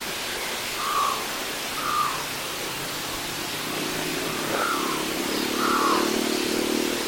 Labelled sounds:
Large-billed Crow (Corvus macrorhynchos)
- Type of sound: call
- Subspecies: macrorhynchos
- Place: Apui, Alor, Indonesia
- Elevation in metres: 1100
- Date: 2014-10-10 10:30